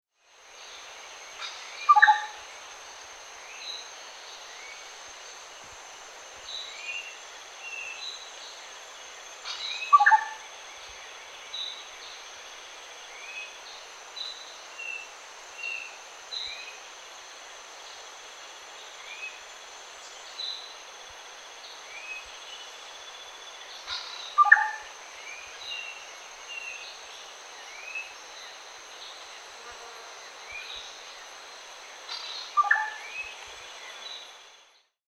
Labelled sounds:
Black-bellied Wren (Pheugopedius fasciatoventris)
- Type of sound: song
- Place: RNA El Paujil, Santander, Colombia
- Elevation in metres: 310
- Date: 2011-02-03 08:30